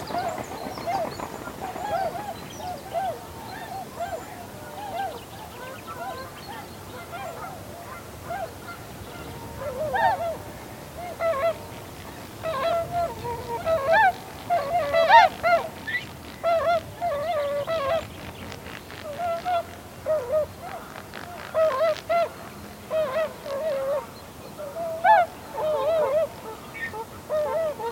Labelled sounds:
Tundra Swan (Cygnus columbianus)
- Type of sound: call, flight call
- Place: Essen, Antwerpen, Vlaanderen, Belgium
- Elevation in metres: 20
- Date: 2021-03-01 00:00